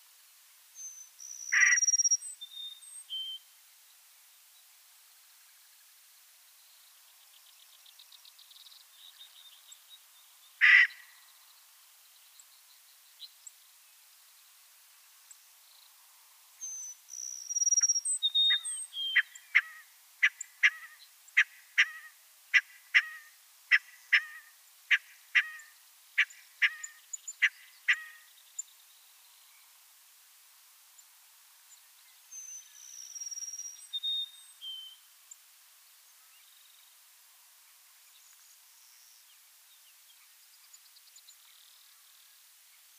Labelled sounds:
Scaled Quail (Callipepla squamata)